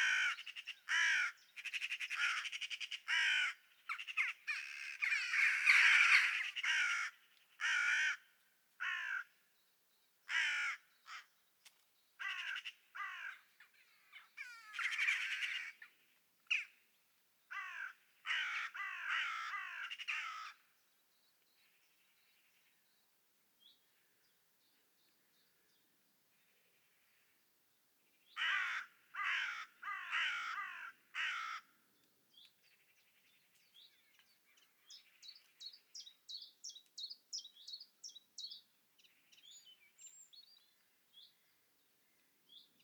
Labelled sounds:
Eurasian Magpie (Pica pica)
- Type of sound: call